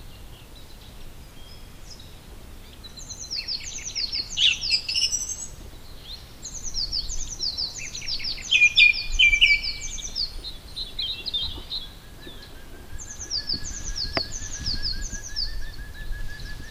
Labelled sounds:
Song Thrush (Turdus philomelos)
- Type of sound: song